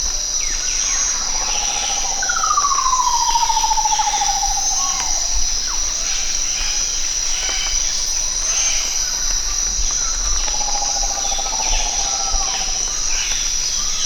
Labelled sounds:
Curl-crested Manucode (Manucodia comrii)
- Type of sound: song
- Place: Saidowai Guesthouse, Sewa Bay, Normanby Island, Milne Bay Province, Papua New Guinea
- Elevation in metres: 2
- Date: 2009-02-24